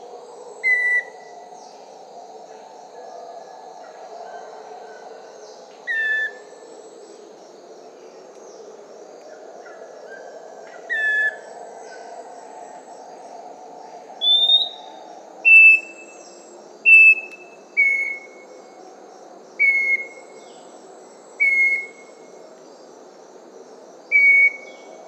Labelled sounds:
Southern Nightingale-Wren (Microcerculus marginatus)
- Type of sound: song